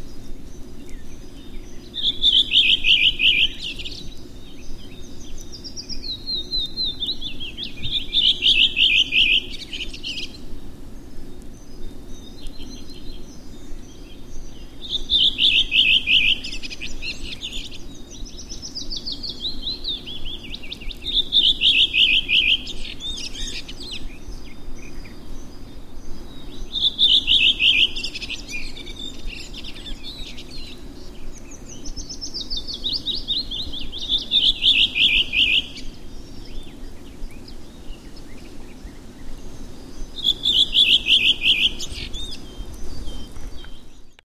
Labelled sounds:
Redwing (Turdus iliacus)
- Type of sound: song